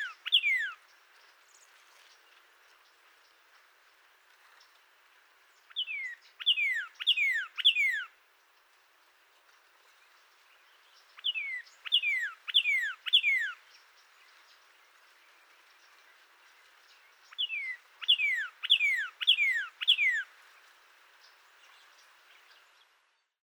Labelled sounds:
Northern Cardinal (Cardinalis cardinalis)
- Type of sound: song